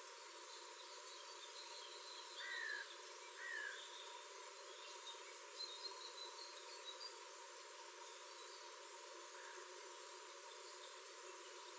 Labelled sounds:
Eurasian Blackcap (Sylvia atricapilla)
- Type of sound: song